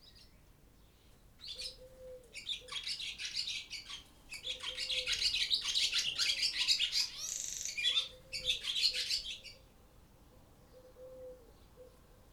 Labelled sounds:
Barn Swallow (Hirundo rustica)
- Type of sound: song